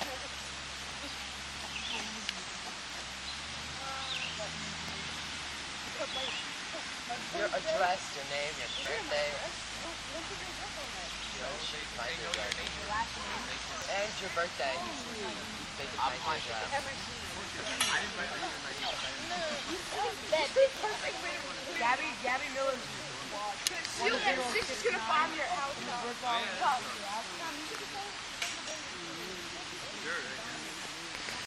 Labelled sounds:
Yellow-throated Vireo (Vireo flavifrons)
- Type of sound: song